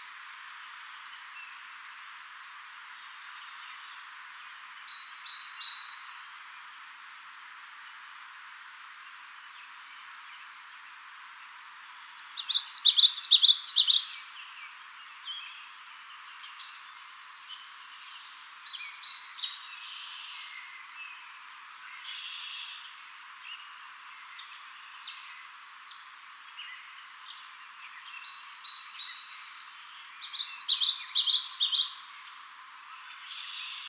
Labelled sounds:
Common Yellowthroat (Geothlypis trichas)
- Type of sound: song